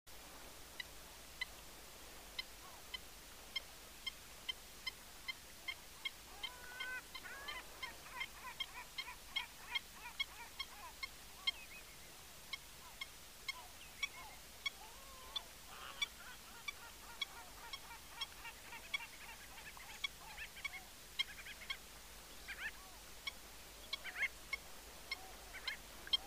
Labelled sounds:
Black-winged Stilt (Himantopus himantopus)
- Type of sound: call
- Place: salinas de bonanza, sanlúcar de barrameda, cádiz, andalucía, Spain
- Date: 2016-08-07